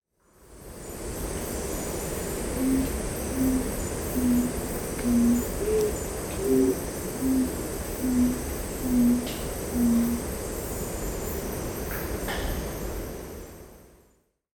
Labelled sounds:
Goliath Coucal (Centropus goliath)
- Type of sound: song
- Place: Weda, Central Halmahera, North Maluku, Indonesia
- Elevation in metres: 80
- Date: 2019-09-01 09:30